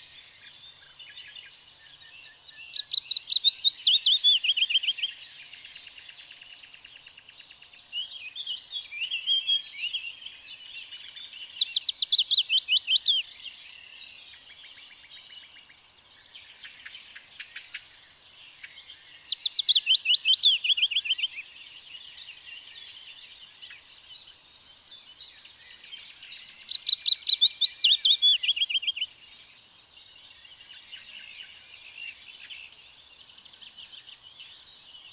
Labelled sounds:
Willow Warbler (Phylloscopus trochilus)
- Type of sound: song